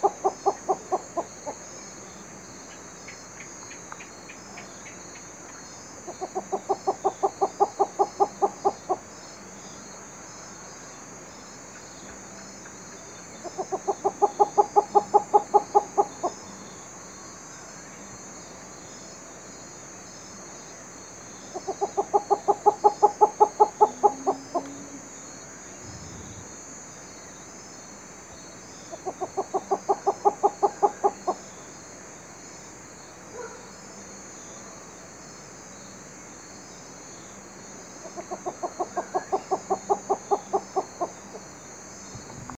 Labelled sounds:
Pacific Screech Owl (Megascops cooperi)
- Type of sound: song